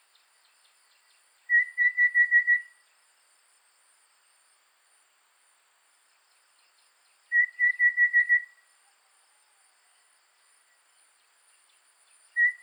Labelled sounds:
Buff-chested Babbler (Cyanoderma ambiguum)
- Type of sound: song